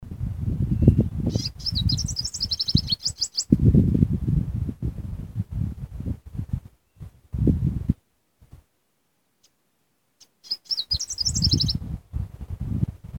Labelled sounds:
White-bellied Sunbird (Cinnyris talatala)
- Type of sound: call
- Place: Mapungubwe National Park, South Africa
- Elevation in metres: 550
- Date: 2014-12-10 10:00